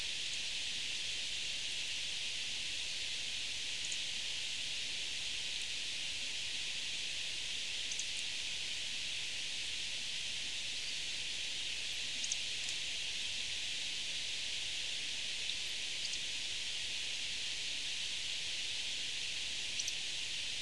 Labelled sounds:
Eurasian Woodcock (Scolopax rusticola)
- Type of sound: flight call, song
- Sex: male
- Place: Gmina Szczawnica (near Szczawnica), nowotarski, małopolskie, Poland
- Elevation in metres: 550
- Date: 2018-05-26 22:30
- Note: Automated SM2 recording